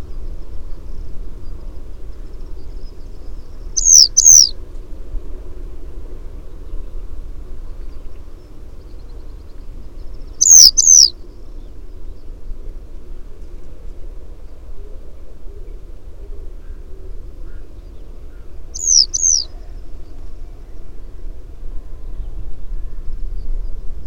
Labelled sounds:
Western Yellow Wagtail (Motacilla flava)
- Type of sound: call